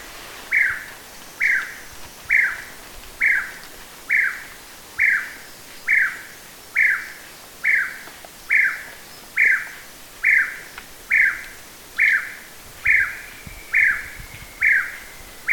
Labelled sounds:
Tawny-breasted Tinamou (Nothocercus julius)
- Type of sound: song